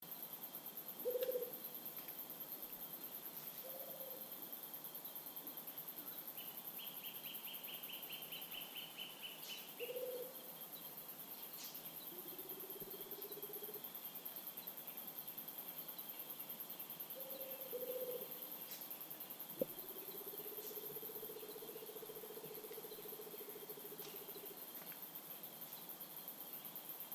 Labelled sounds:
Rufous-capped Motmot (Baryphthengus ruficapillus)
- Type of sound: song
- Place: Monte Alegre, Telêmaco Borba, Paraná, Brazil
- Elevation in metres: 850
- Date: 2014-02-20 06:00
- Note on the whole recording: FCF0859 - Fonoteca Casa da Floresta